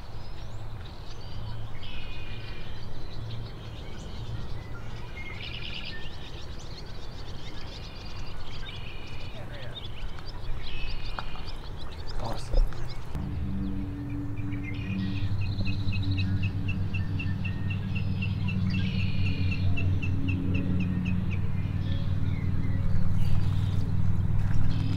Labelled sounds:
Wilson's Snipe (Gallinago delicata)
- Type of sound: song